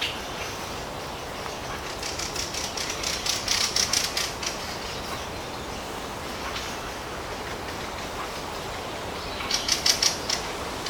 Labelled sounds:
Fieldfare (Turdus pilaris)
- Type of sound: alarm call